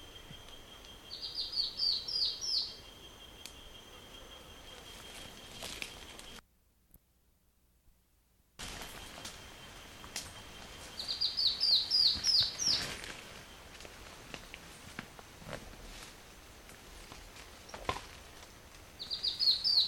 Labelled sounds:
Black-throated Antbird (Myrmophylax atrothorax)